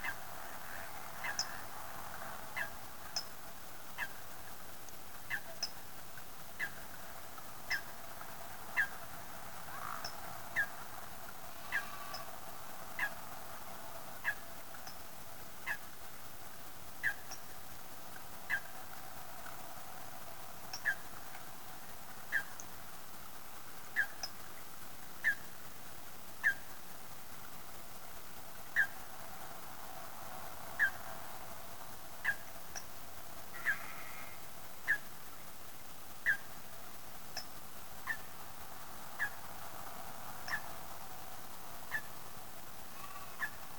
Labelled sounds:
Eurasian Coot (Fulica atra)